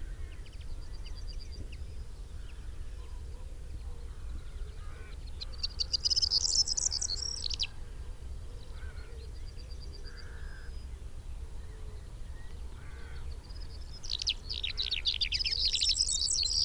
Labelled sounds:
Eurasian Skylark (Alauda arvensis)
- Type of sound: song